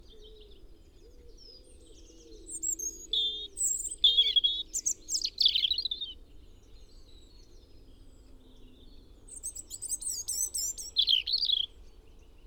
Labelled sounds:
European Robin (Erithacus rubecula)
- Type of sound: song
- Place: Ryedale District (near West Lutton), North Yorkshire, England, United Kingdom
- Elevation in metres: 100
- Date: 2015-02-21 07:33